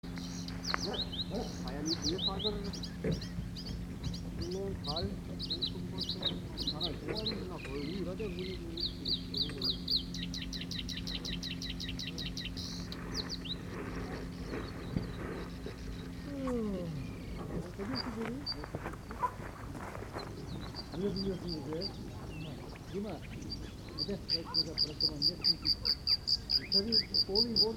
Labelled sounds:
Bluethroat (Luscinia svecica)
- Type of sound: song
- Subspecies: volgae
- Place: Morgaushskiy Rayon, Chuvashia, Russian Federation
- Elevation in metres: 60
- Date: 2020-06-17 20:00